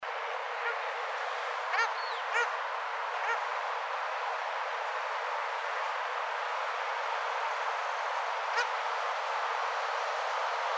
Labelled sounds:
Paradise Shelduck (Tadorna variegata)
- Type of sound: call
- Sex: female
- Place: Heywood Terrace, Christchurch, South Island, New Zealand
- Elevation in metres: 20
- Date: 2010-03-06 10:05
- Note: Alarm calls from female of pair on Avon River in urban neighborhood